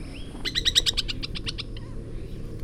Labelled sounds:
Eastern Grey Woodpecker (Dendropicos spodocephalus)
- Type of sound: call
- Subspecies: rhodeogaster
- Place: Moranis, Ol Pejeta, Segera (near Nanyuki), Central, Laikipia County, Kenya
- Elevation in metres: 1800
- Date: 2022-11-18 12:30